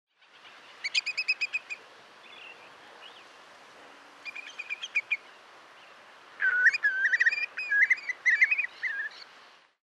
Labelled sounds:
Hudsonian Whimbrel (Numenius hudsonicus)
- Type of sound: call
- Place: Laguna Quilo, Chiloé, X Región, Chile
- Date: 2018-12-04 16:00